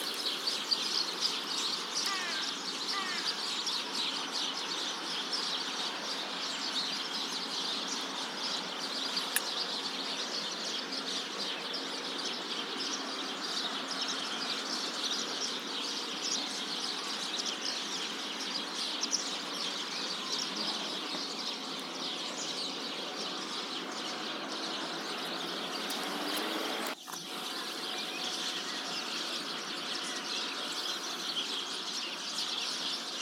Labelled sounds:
House Sparrow (Passer domesticus)
- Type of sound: call, song
- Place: Bobingen / Schwettinger -in Bayern, Germany
- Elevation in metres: 516
- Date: 2018-10-08 10:00
- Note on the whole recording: in a smaller forest... [and way back home ...on farmlands] -- by walk of me {moved with my rollator} ... now-time/day: Monday 08.10.2018--??O'clock.MEZ place: (( KUSApoleWOIDmitTEbisWertacAue-Pole-S-25 )) . here: ... on farmlands at rim to residential area ...now . ..Passer montanus only all during the cut allways with single syllables to hear. -- same flock is XC498224 and XC589501 ... [month10!!-year2018-walks-µ] .... all birds of this 08.Octob.18 walking tour see here . ..... Plus some other walks in this wood area in October 2018..see here